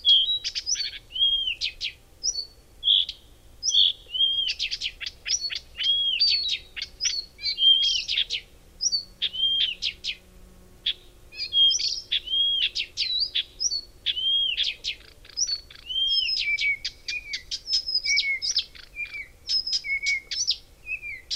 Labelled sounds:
Blyth's Reed Warbler (Acrocephalus dumetorum)